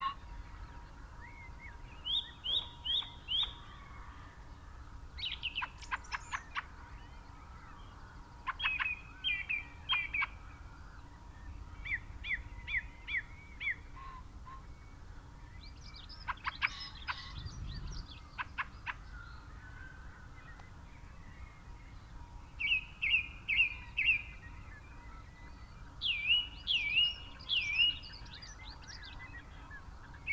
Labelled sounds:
Fieldfare (Turdus pilaris)
- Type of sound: call, flight call
- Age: adult
- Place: Ryedale District, (near Helperthorpe), North Yorkshire, England, United Kingdom
- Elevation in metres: 80
- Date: 2020-03-30 06:19
- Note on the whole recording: Fieldfare call ... pre-amped mics in a SASS to LS 14 ... not filtered ... background noise ... taken from extended recording